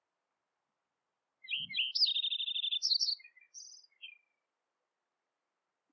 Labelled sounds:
Lincoln's Sparrow (Melospiza lincolnii)
- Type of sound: song
- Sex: male
- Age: adult
- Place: Anchorage, North Slope, Alaska, United States
- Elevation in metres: 380
- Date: 2020-06-06 09:30